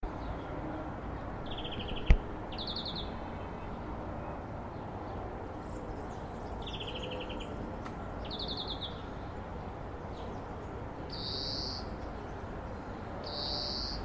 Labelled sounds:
European Greenfinch (Chloris chloris)
- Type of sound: song
- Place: Baix Camp (near Cambrils), Tarragona, Catalunya, Spain
- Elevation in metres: 0
- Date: 2020-05-28 09:30